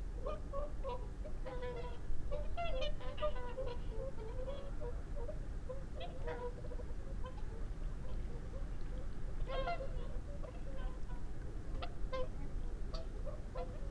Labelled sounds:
Whooper Swan (Cygnus cygnus)